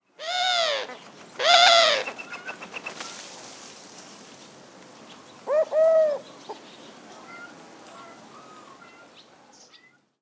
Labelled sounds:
Eurasian Collared Dove (Streptopelia decaocto)
- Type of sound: flight call, song
- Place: Gmina Krzemieniewo (near Bojanice), leszczyński, wielkopolskie, Poland
- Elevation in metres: 100
- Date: 2021-08-09 08:15
- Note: Probably female. Countryside. ME 66, Tascam DR-100 MK III